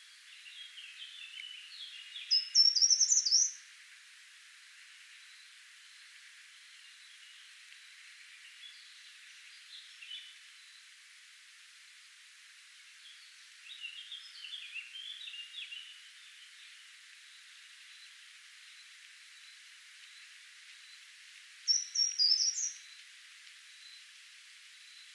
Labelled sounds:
Short-toed Treecreeper (Certhia brachydactyla)
- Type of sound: song